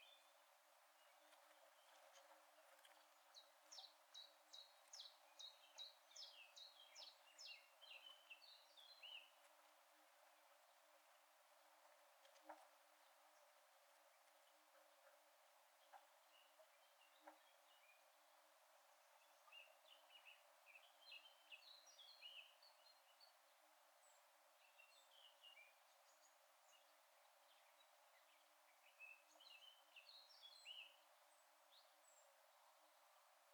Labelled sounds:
Common Chiffchaff (Phylloscopus collybita)